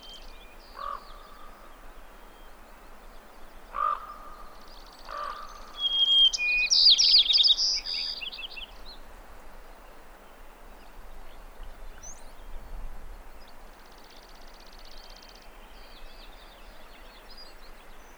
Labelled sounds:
White-crowned Sparrow (Zonotrichia leucophrys)
- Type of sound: song